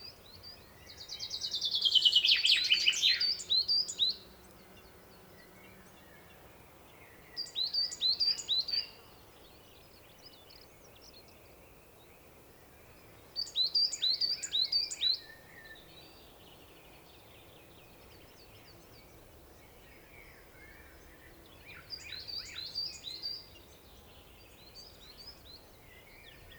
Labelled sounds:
Common Chaffinch (Fringilla coelebs)
- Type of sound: song